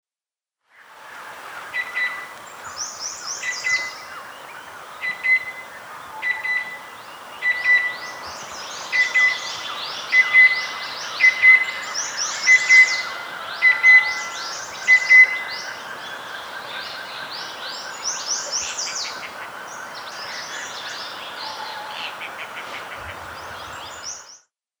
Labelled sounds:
Chestnut-winged Cuckoo (Clamator coromandus)
- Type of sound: call, song
- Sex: male
- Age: adult
- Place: Wangdinong camp, north of Zhemgang, Trongsa, Bhutan
- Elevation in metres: 950
- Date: 1990-04-07 07:30
- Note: The chuckling growl that sounds twice at the end of the cut is also the cuckoo. After I played back this song, the bird buzzed over our heads at camp while calling but kept on going and did not call again